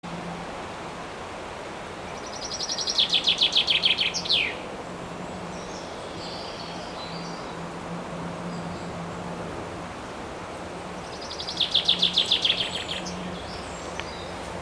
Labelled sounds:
Common Chaffinch (Fringilla coelebs)
- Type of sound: song
- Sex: male
- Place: Cheboksary, gorod Cheboksary, Республика Чувашская - Чувашия, Russian Federation
- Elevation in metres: 190
- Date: 2014-05-30 13:00